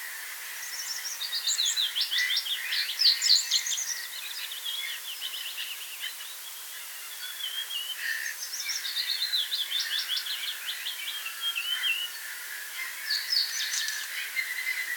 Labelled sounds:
Common Reed Bunting (Emberiza schoeniclus)
- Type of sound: song